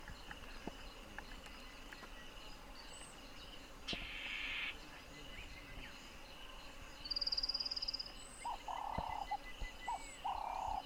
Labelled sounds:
Black Cuckooshrike (Campephaga flava)
- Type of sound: song
- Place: Bruce-Miller Farm, Choma, Southern, Zambia
- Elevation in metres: 1200
- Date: 2014-01-11 06:30
- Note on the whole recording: Black Cuckooshrike is giving insect-like trills. The bird giving the harsh calls in the foreground is Orange-breasted Bushshrike